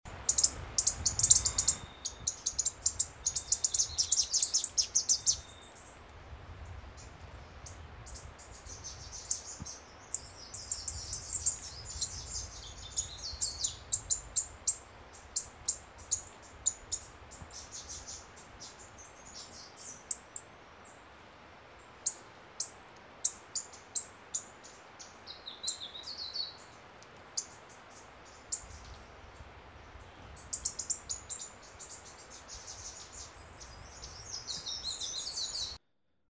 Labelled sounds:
Three-banded Warbler (Basileuterus trifasciatus)
- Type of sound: call
- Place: Bosque Cachil, Peru
- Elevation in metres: 2500
- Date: 2010-07-15 08:50